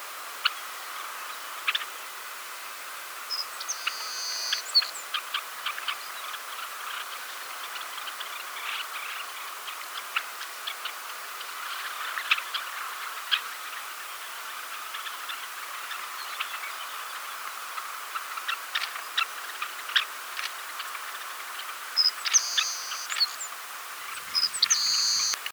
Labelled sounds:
Red-necked Phalarope (Phalaropus lobatus)
- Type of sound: call